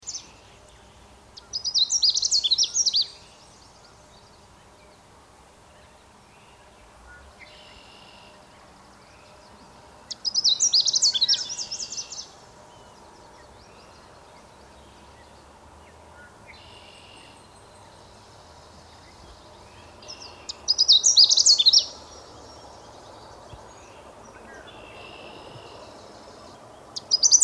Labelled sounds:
Canada Warbler (Cardellina canadensis)
- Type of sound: song
- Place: Harmony (near Ashville), Chautauqua County, New York, United States
- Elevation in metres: 440
- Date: 2016-05-20 07:40
- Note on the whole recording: Noise Reduction, 3db Boost, Intervals Shortened, Tractor noise in background